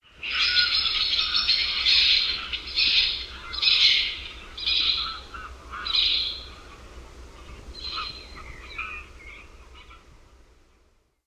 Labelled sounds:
Grey Partridge (Perdix perdix)
- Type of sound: call
- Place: Lumijoki, Northern Ostrobothnia, Finland
- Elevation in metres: 0
- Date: 2011-04-15 07:00